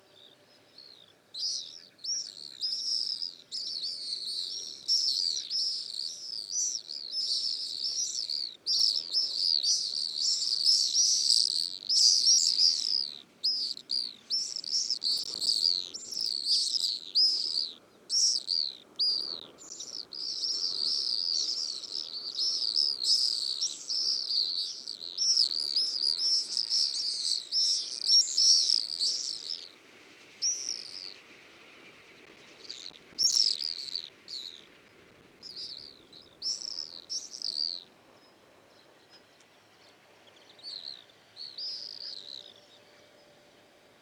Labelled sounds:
Pacific Swift (Apus pacificus)
- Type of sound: flight call
- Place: Kabansky District, Buryatia, Russian Federation
- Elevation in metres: 480
- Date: 2019-06-23 13:00